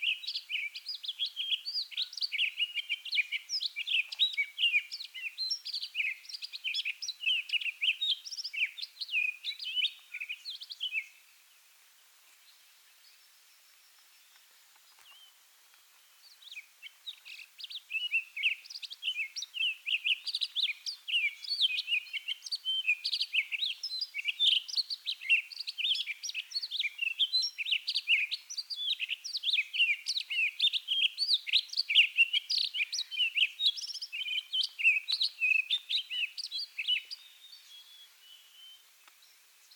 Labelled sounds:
Townsend's Solitaire (Myadestes townsendi)
- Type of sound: song